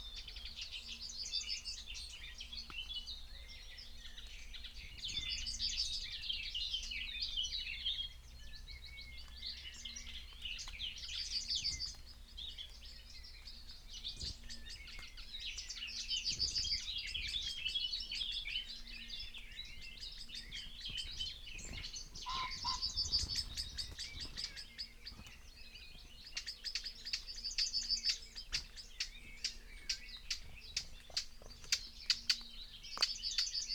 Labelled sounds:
Eurasian Blackcap (Sylvia atricapilla)